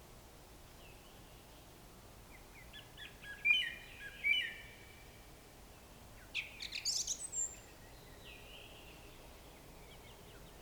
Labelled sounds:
Song Thrush (Turdus philomelos)
- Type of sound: song